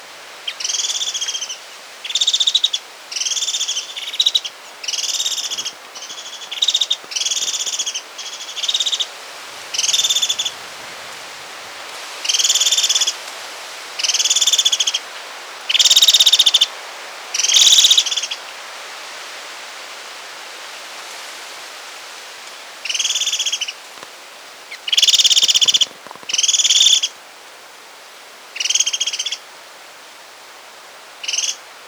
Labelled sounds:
Streaked Wren-Babbler (Gypsophila brevicaudata)
- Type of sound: call
- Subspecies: leucosticta
- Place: Cameron Highlands (near Tanah Rata), Pahang, Malaysia
- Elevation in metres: 1600
- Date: 1983-01-17 10:50
- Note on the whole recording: 2-3 birds in dense undergrowth on summit of Gn Jasar at 1650m